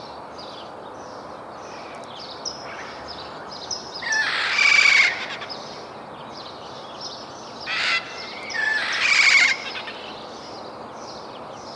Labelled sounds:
Red-crowned Amazon (Amazona viridigenalis)
- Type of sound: call